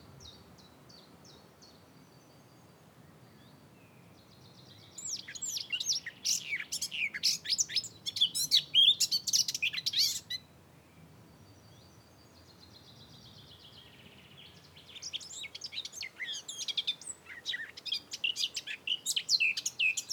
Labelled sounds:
Eurasian Blackcap (Sylvia atricapilla)